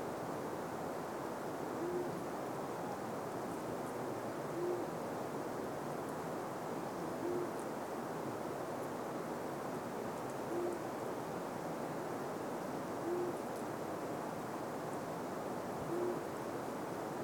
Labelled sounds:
Long-eared Owl (Asio otus)
- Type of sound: song